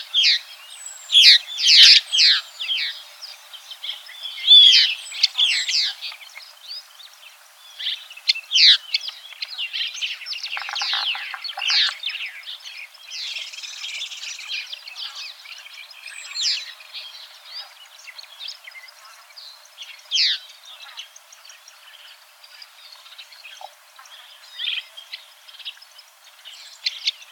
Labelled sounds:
South African Cliff Swallow (Petrochelidon spilodera)
- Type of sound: call
- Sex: female, male
- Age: adult
- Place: City of Matlosana (near Dupperspos), Southern DC, North West, South Africa
- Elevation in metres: 1400
- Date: 2021-01-05 08:30
- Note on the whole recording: Birds collecting mud for nest after rain. Interspersed with Greater Striped Swallows more liquid calls